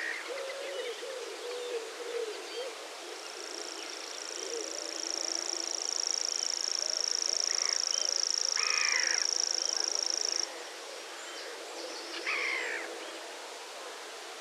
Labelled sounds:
Common Grasshopper Warbler (Locustella naevia)
- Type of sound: song